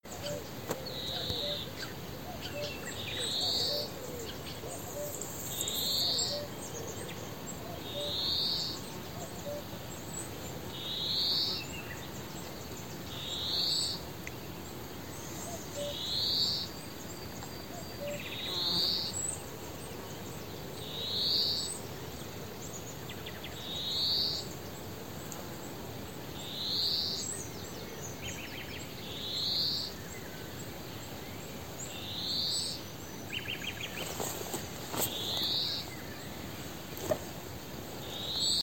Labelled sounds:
European Greenfinch (Chloris chloris)
- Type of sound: call
- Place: Cuenca Alta del Manzanares (near Soto del Real), Madrid, Comunidad de Madrid, Spain
- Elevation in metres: 900
- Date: 2020-05-23 9:28